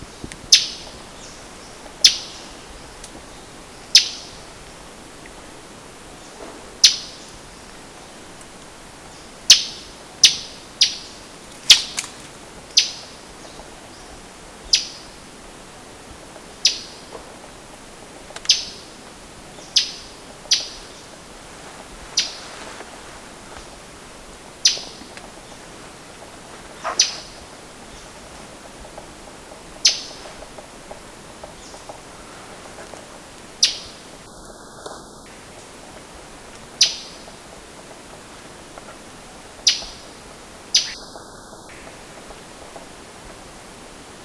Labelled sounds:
Evergreen Forest Warbler (Bradypterus lopezi)
- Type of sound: call
- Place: Nyamigado camp (and day trips from here), Mafwemiro forest, Mpwapwa, Dodoma Region, Tanzania
- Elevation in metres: 2001
- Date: 2019-06-14 14:09
- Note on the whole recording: Volume increase using Audacity. Also, applied a Stop band filter